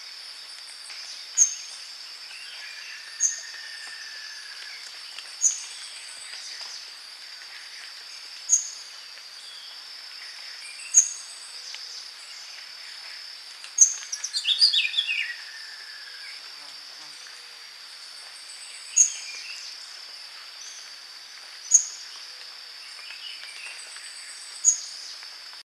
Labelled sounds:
Buff-throated Saltator (Saltator maximus)